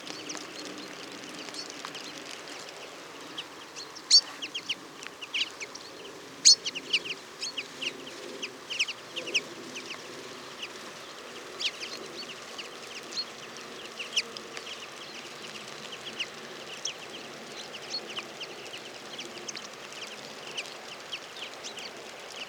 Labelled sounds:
Common Chaffinch (Fringilla coelebs)
- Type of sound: aberrant, alarm call, flight call
- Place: Héliport CROSS Gris Nez (near Audinghen), Pas-de-Calais, Hauts-de-France, France
- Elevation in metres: 50
- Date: 2022-10-30 09:00